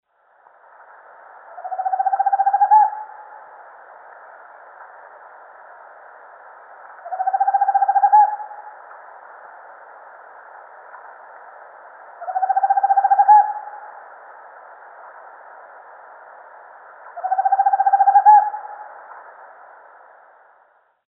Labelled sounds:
Tropical Screech Owl (Megascops choliba)
- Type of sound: song
- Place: PP Mocona, Misiones, Argentina
- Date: 2006-07-30